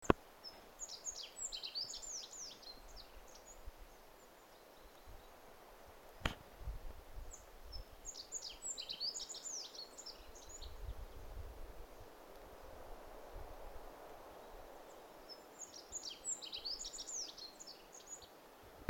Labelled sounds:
Rock Bunting (Emberiza cia)
- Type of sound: song
- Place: Serranía de Cuenca (La Huérguina), Cuenca, Castilla-La Mancha, Spain
- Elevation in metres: 1200
- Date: 2021-06-12 19:00